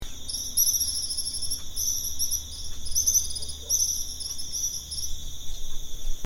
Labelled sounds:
Tropical Kingbird (Tyrannus melancholicus)
- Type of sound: song
- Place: Ebéjico, Antioquia, Colombia
- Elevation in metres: 1100
- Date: 2017-06-30 09:30
- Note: I saw a male flying across the trail near vegetation across the trail. Recording distance was 5 meters